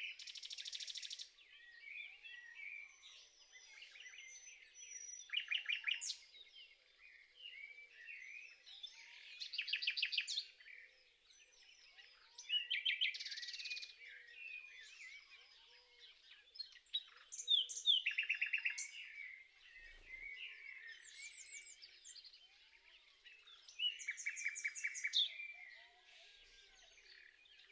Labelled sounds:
Common Blackbird (Turdus merula)